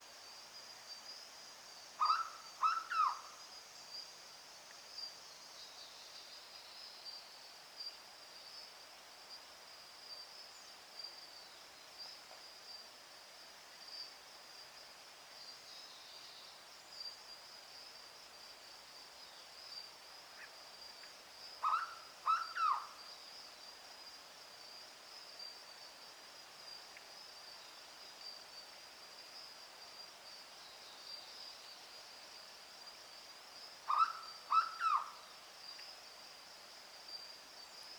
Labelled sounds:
Hooded Berryeater (Carpornis cucullata)
- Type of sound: song
- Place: Doutor Pedrinho, Doutor Pedrinho, Santa Catarina, Brazil
- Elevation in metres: 500
- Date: 2015-10-07 17:13